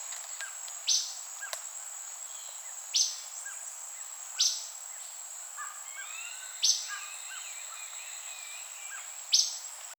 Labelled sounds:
Acadian Flycatcher (Empidonax virescens)
- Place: Ayampe river valley, Ecuador
- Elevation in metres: 80
- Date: 2023-01-27 17:00